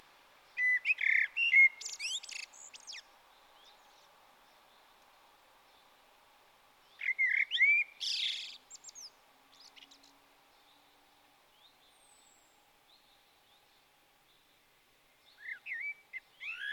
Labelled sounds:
Common Blackbird (Turdus merula)
- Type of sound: song
- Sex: male
- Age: adult
- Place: Bernissart, Hainaut, Wallonie, Belgium
- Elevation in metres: 20
- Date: 2020-05-09 20:00
- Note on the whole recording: +10dB, HP Filter 1000Hz, -6dB. Telinga Pro 5 + Mixpre 3